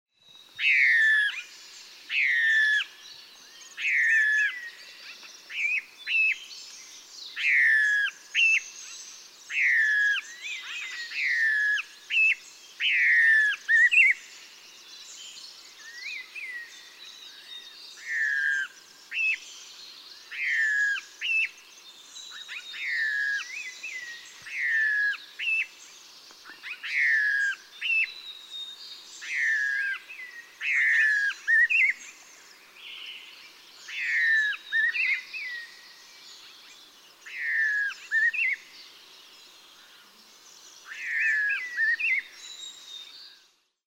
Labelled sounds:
Plain Laughingthrush (Pterorhinus davidi)
- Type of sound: song
- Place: Beishan National Forest Park, Qinghai, China
- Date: 2019-07-07 07:30